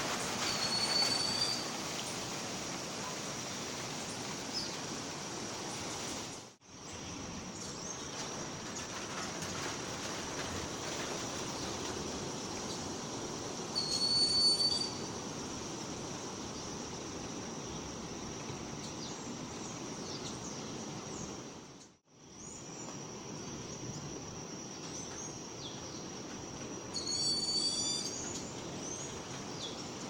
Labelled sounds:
Broad-winged Hawk (Buteo platypterus)
- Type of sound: song